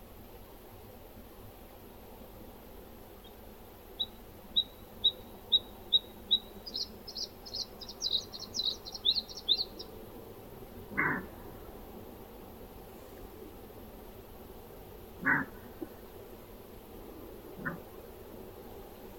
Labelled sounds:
Bluethroat (Luscinia svecica)
- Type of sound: song